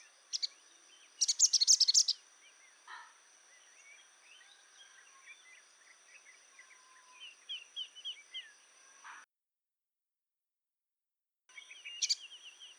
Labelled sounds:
Olive-backed Sunbird (Cinnyris jugularis)
- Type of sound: song